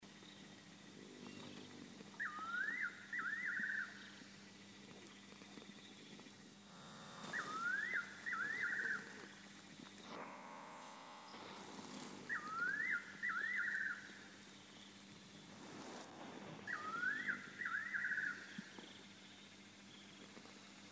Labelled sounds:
Fiery-necked Nightjar (Caprimulgus pectoralis)
- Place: Zimbabwe, Masvingo, Masvingo Province
- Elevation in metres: 1200
- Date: 2019-10-17 20:00
- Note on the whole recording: calling from campground